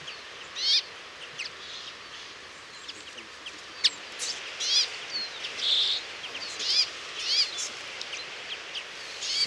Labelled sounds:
Brambling (Fringilla montifringilla)
- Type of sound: call, flight call, song
- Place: Carolles, Manche, Normandie, France
- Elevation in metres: 40
- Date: 2021-10-26 09:00